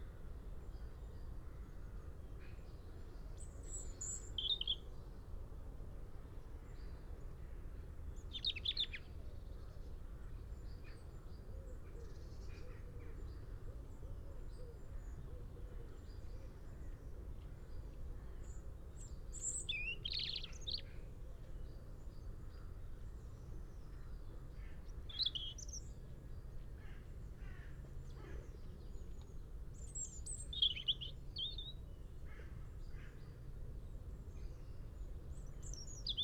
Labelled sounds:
European Robin (Erithacus rubecula)
- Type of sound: song